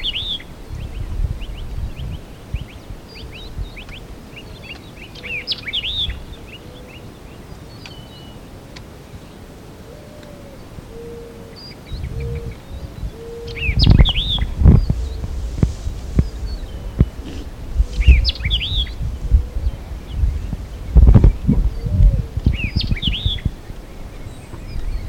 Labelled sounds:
White-eyed Vireo (Vireo griseus)
- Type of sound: song